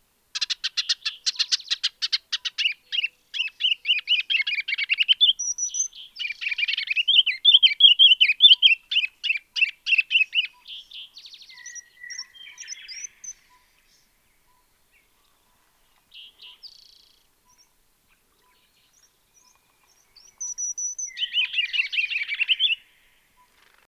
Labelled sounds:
Ruby-crowned Kinglet (Corthylio calendula)